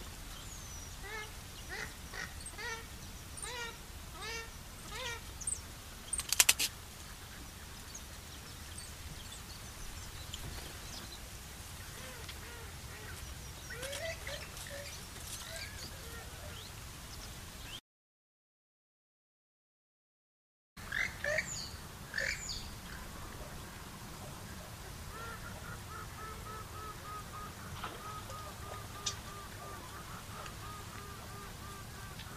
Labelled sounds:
Western Swamphen (Porphyrio porphyrio)
- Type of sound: call